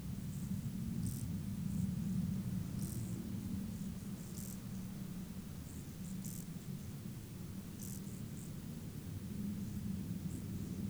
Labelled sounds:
Chorthippus mollis
- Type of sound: calling song